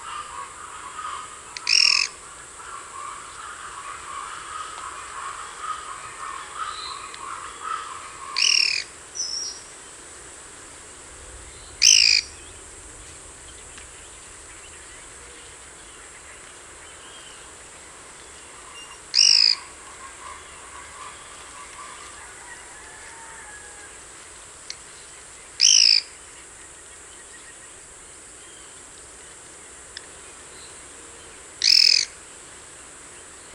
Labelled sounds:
Pale-eyed Pygmy Tyrant (Atalotriccus pilaris)
- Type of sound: call